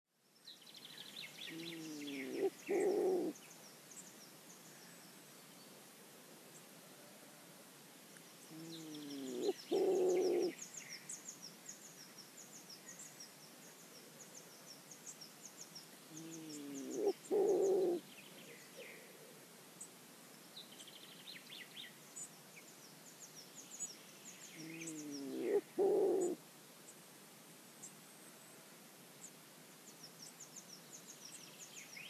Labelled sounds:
Common Wood Pigeon (Columba palumbus)
- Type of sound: call, song
- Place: Kose vald, Harjumaa, Estonia
- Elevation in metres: 80
- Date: 2017-05-01 13:03
- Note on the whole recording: A pair of Wood pigeons very interested in vacant eagles nest. Courting. Recorded from webcam Greater spotted eagle (Konnakotkas) Kose vald, Harjumaa, Estonia